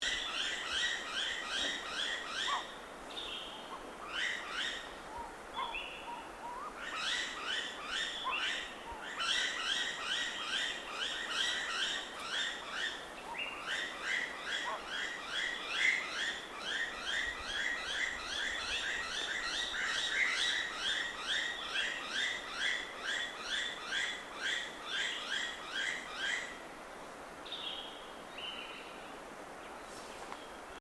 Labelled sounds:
Striated Laughingthrush (Grammatoptila striata)
- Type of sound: song
- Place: Lama Camp, Arunachal Pradesh, India
- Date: 2009-02-13